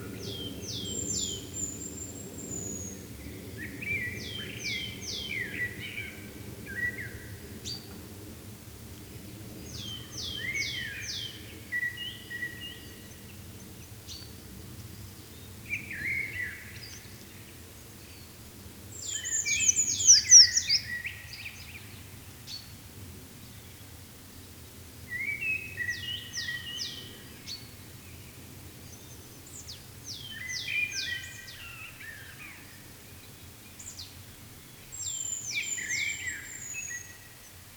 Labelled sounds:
Hazel Grouse (Tetrastes bonasia)
- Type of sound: song
- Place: Bellefontaine, Jura, Bourgogne-Franche-Comté, France
- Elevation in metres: 1300
- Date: 2021-04-19 06:30